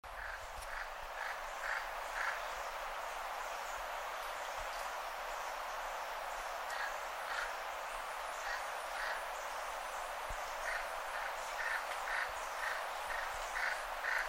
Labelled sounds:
Yellow-browed Toucanet (Aulacorhynchus huallagae)
- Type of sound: call
- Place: el Orfedon, rio Huabayacu, San Martin, Peru
- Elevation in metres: 2400
- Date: 2000-06-07